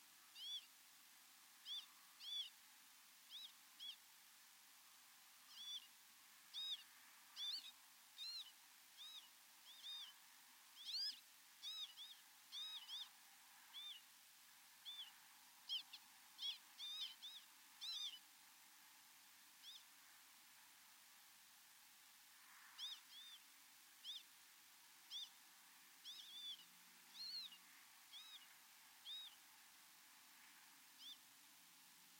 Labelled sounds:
Northern Lapwing (Vanellus vanellus)
- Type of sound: alarm call